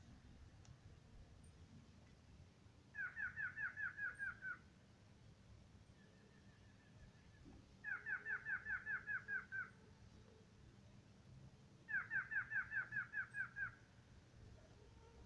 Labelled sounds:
Variable Antshrike (Thamnophilus caerulescens)
- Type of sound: song
- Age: adult
- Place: Colón, Departamento Colón, Entre Ríos, Argentina
- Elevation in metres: 10
- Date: 2019-09-28 16:00